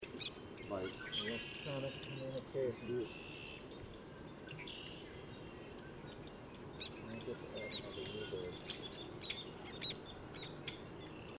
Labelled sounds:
Black Tern (Chlidonias niger)
- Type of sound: call
- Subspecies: surinamensis
- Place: Pelee (near Leamington), Essex County, Ontario, Canada
- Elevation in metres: 180
- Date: 2019-05-13 14:00